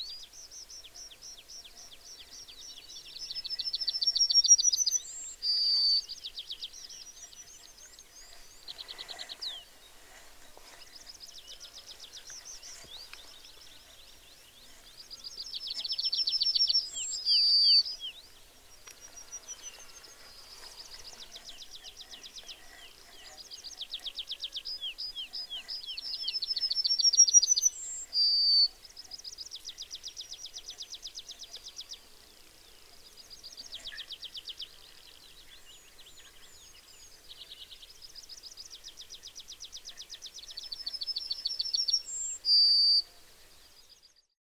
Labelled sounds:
Yellowhammer (Emberiza citrinella)
- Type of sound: song